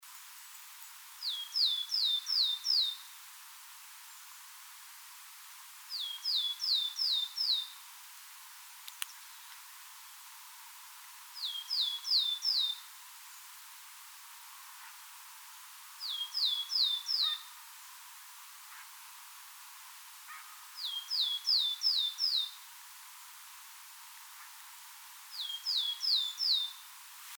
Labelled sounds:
Willow Tit (Poecile montanus)
- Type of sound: song
- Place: Aichach-Friedberg (near Merching), Schwaben, Bayern, Germany
- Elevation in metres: 500
- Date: 2018-02-15 09:30
- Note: Editing: High-pass filter, cutoff frequency 1kHz, some amplification. Equipment: iPhone 6s with internal microphone